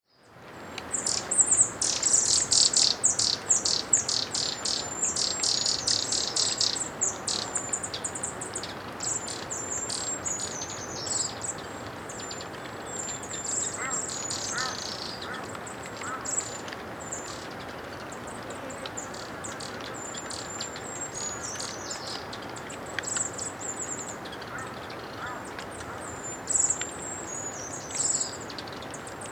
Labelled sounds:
Rufous-fronted Bushtit (Aegithalos iouschistos)
- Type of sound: call
- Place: Polangpati, Rasuwa, Bagmati Province, Nepal
- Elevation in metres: 3100
- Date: 2023-03-05 10:00